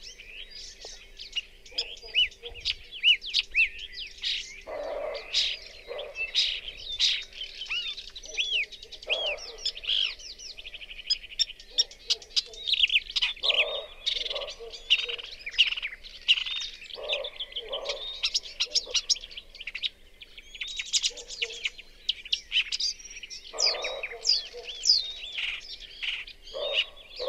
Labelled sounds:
Marsh Warbler (Acrocephalus palustris)
- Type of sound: song
- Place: Närtunaviken, Rimbo, Uppland, Sweden
- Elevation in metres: 10
- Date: 2020-06-22 01:37